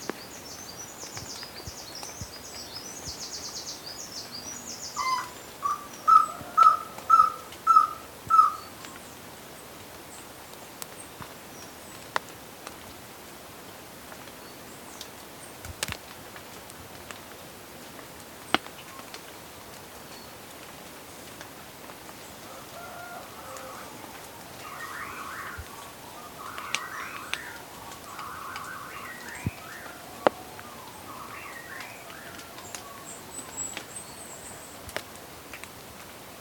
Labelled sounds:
Pale-billed Antpitta (Grallaria carrikeri)
- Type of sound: song